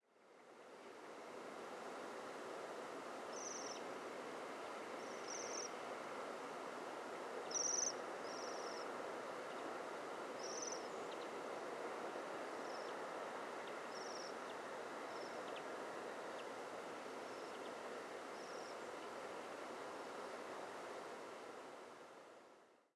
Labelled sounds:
Bohemian Waxwing (Bombycilla garrulus)
- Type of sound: flight call
- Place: Landsort, Nynäshamn Municipality, Stockholms län, Sweden
- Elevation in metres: 10
- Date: 2022-10-25 08:30